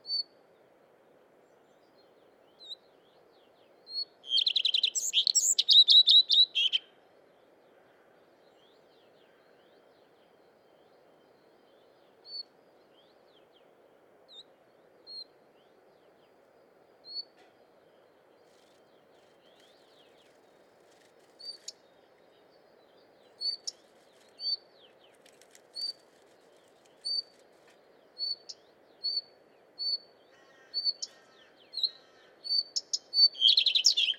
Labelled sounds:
Common Redstart (Phoenicurus phoenicurus)